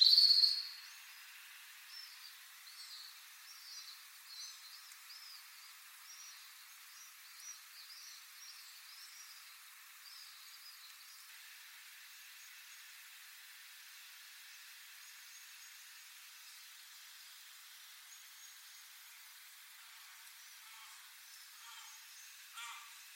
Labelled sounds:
Black Redstart (Phoenicurus ochruros)
- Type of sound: song